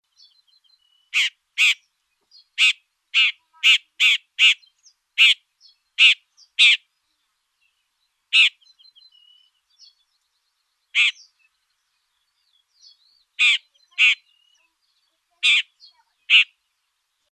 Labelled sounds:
Red-backed Shrike (Lanius collurio)
- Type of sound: alarm call
- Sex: male
- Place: Gmina Somianka (near Zdziebórz), Wyszków County, Masovian Voivodeship, Poland
- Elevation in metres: 110
- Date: 2014-06-08 18:00